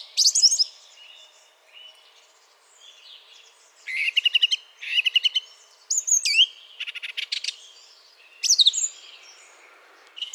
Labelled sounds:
Song Thrush (Turdus philomelos)
- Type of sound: song